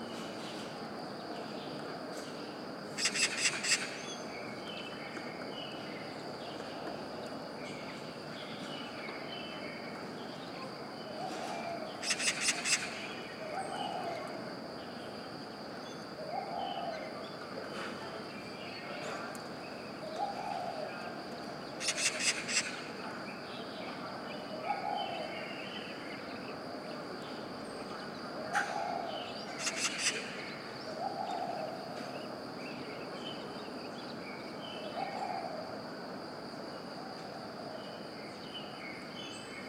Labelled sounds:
Oriental Magpie (Pica serica)
- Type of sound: call